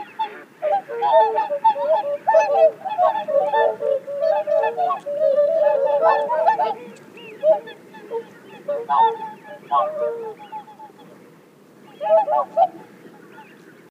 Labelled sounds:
Whooper Swan (Cygnus cygnus)